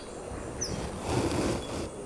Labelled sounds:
Slender-billed Greenbul (Stelgidillas gracilirostris)
- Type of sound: masl call
- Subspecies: gracilirostris
- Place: Ankasa NP Ghana, Ghana
- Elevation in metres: 20
- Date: 2021-11-10 07:00